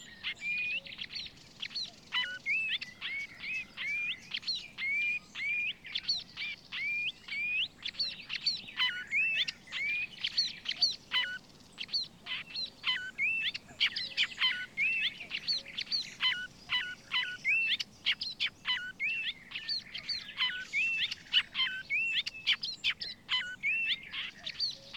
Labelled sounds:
Icterine Warbler (Hippolais icterina)
- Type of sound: song
- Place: Starrkärret, Mellby, Öland, Sweden
- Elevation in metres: 10
- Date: 2019-06-06 03:16
- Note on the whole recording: Aberrant, rather slow and quiet song from a thick bush. Before dawn, dark. Compare XC478611. The same bird as XC480919